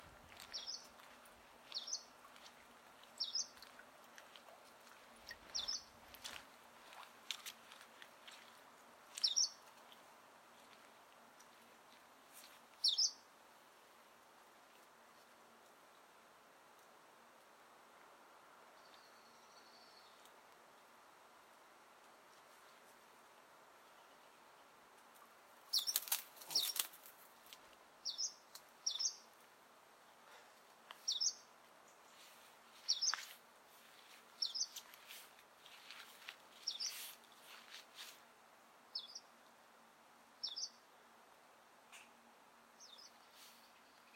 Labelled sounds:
Hume's Leaf Warbler (Phylloscopus humei)
- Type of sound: call
- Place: Kilnsea, East Riding of Yorkshire, England, United Kingdom
- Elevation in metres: 0
- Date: 2018-11-25 14:00
- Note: Contact calls from vagrant bird, second set of calling is set off by a male Sparrowhawk narrowly missing attacking the bird, you can hear its wing beats!